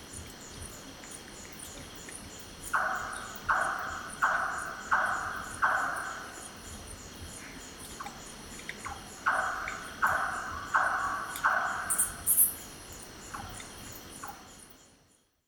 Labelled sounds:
Large-tailed Nightjar (Caprimulgus macrurus)
- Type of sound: song